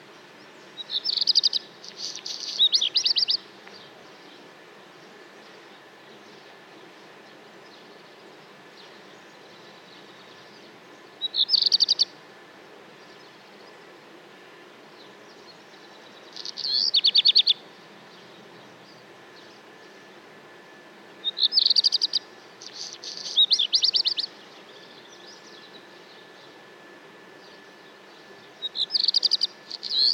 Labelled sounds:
Common Redstart (Phoenicurus phoenicurus)
- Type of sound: song
- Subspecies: hybrid
- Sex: male
- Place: Wenslingen, Sissach, Basel-Landschaft, Switzerland
- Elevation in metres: 550
- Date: 2017-06-05 06:40